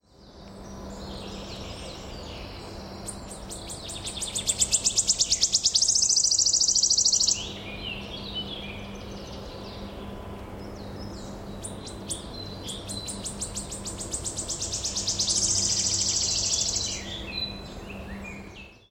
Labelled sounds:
Wood Warbler (Phylloscopus sibilatrix)
- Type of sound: song
- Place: Berlin, Berlin, Germany
- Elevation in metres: 70
- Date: 2013-06-02 00:00